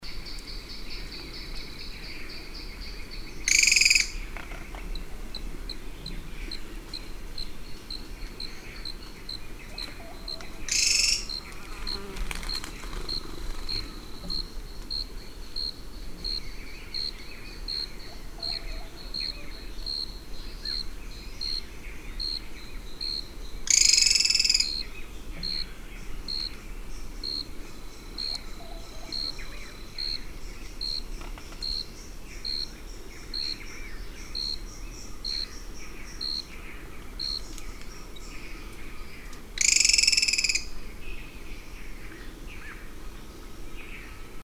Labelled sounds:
Drab-breasted Bamboo Tyrant (Hemitriccus diops)
- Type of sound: song
- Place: Boa Nova, BA - wet forest, Brazil
- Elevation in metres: 700
- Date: 2001-11-07 10:22